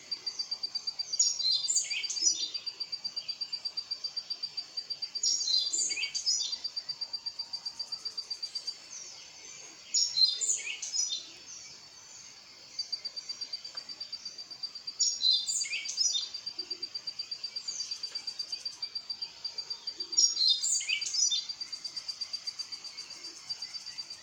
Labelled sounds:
Orange-billed Nightingale-Thrush (Catharus aurantiirostris)
- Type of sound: song